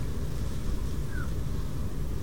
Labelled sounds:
Common Scoter (Melanitta nigra)
- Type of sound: flight call, nocturnal flight call
- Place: Great Britain (near Hunmanby), North Yorkshire, England, United Kingdom
- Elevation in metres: 60
- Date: 2020-12-25 19:00